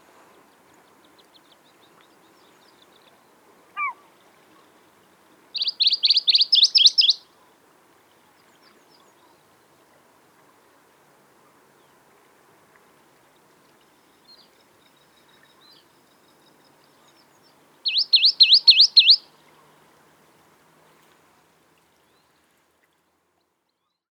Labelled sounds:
Dusky Warbler (Phylloscopus fuscatus)
- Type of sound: song